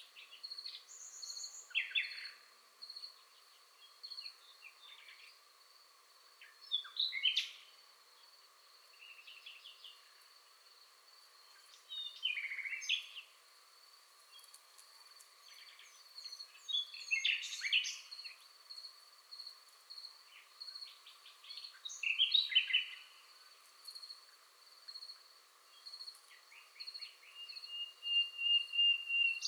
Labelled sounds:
Common Nightingale (Luscinia megarhynchos)